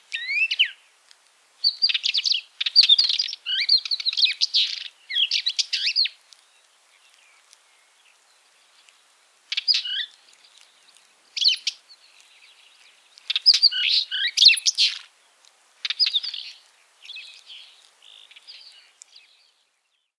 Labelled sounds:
Northern Wheatear (Oenanthe oenanthe)